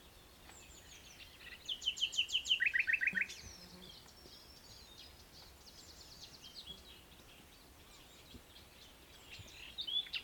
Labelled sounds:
Common Nightingale (Luscinia megarhynchos)
- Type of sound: song